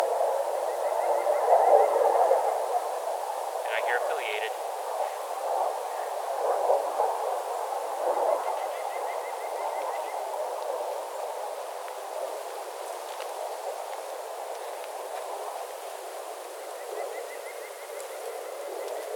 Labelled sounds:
Pileated Woodpecker (Dryocopus pileatus)
- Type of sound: Whinny, call
- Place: Bernards (near Basking Ridge), Somerset County, New Jersey, United States
- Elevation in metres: 70
- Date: 2021-03-05 07:00